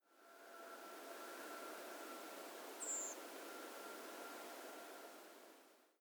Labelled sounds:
Redwing (Turdus iliacus)
- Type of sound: flight call, nocturnal flight call
- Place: Tychy Hetmańska (near Tychy), Tychy, śląskie, Poland
- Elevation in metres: 260
- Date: 2020-04-03 04:02